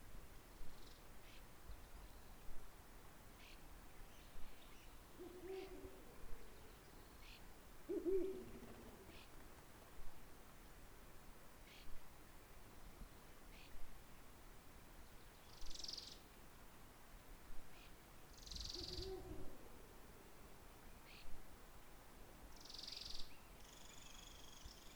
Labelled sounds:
Lesser Horned Owl (Bubo magellanicus)
- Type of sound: song